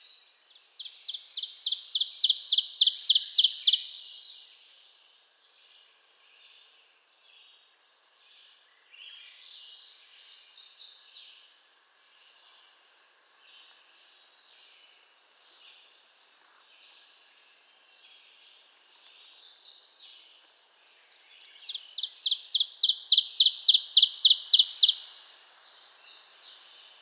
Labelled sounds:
Ovenbird (Seiurus aurocapilla)
- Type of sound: song
- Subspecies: aurocapilla
- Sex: male
- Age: adult
- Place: Rock Bridge Trail, Daniel Boone N.F., Kentucky, United States
- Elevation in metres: 300
- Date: 2023-05-13 09:04
- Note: from the ground; different than recorded earlier